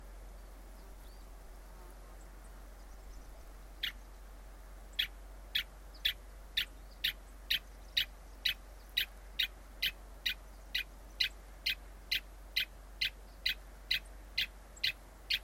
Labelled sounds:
Jalca Tapaculo (Scytalopus frankeae)
- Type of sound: song
- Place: KM130.9, just above Manzanilla, Satipo road, Junin, Peru
- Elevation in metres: 3670
- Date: 2011-07-15 11:18
- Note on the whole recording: After playback. Distance to mic. 2m, singing from Gymnoxys branches 2m above ground nearly directly overhead. Recording cut just before end of song due to passing vehicle